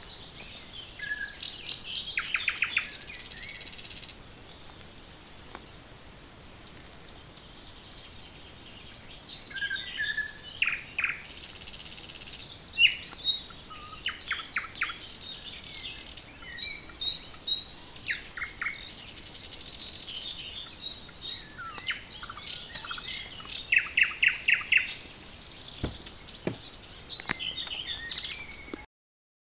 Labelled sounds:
Thrush Nightingale (Luscinia luscinia)
- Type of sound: song